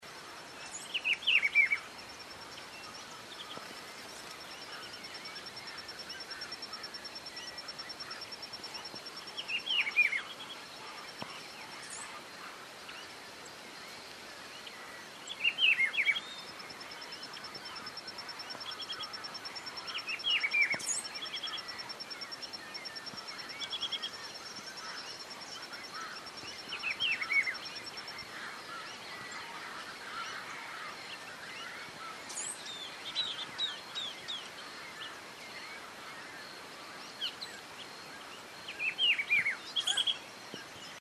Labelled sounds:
Rufous-browed Peppershrike (Cyclarhis gujanensis)
- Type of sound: song
- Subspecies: virenticeps
- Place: Carretera El Cisne - Ambocas, Loja, Ecuador
- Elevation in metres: 1600
- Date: 2010-12-27 09:00